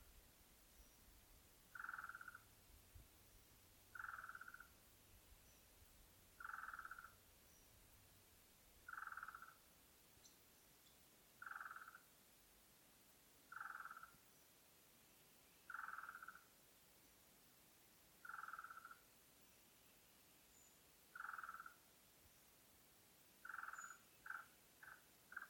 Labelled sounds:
Surucua Trogon (Trogon surrucura)
- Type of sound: call